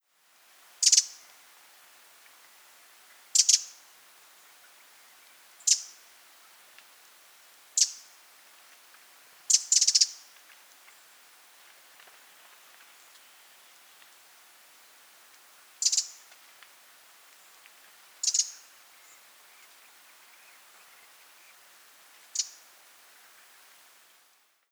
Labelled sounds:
Eurasian Wren (Troglodytes troglodytes)
- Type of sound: alarm call, call
- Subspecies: troglodytes
- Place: Palupõhja, Puhja Parish, Tartu maakond, Estonia
- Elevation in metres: 40
- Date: 2020-09-05 07:00